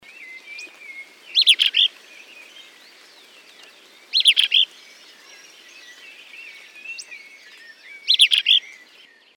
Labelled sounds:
Small-billed Elaenia (Elaenia parvirostris)
- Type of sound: Dawn song
- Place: Intervales State Park. Residential area, Brazil
- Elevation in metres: 830
- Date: 2003-10-28 06:09
- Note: In a bush in the garden of the hotel